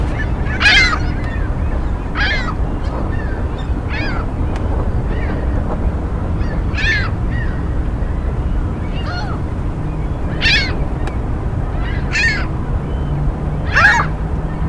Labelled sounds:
Ring-billed Gull (Larus delawarensis)
- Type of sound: call
- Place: Michigan, Belle Isle, United States
- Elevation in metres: 175
- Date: 2007-04-02
- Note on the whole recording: Several birds